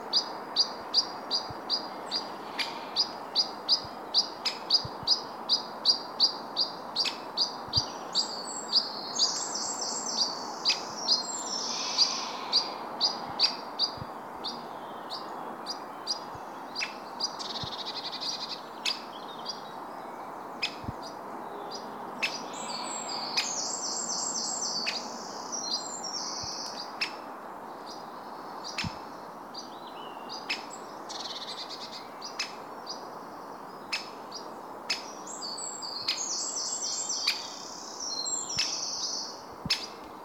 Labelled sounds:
European Pied Flycatcher (Ficedula hypoleuca)
- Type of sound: call, song
- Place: Great Britain (near Riddlesden), West Yorkshire, England, United Kingdom
- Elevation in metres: 130
- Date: 2020-05-02 06:45